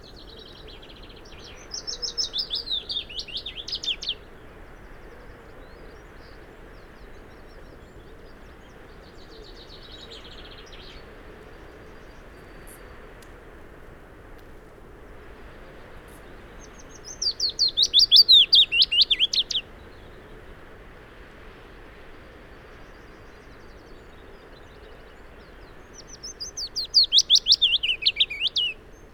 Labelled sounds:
Willow Warbler (Phylloscopus trochilus)
- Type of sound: song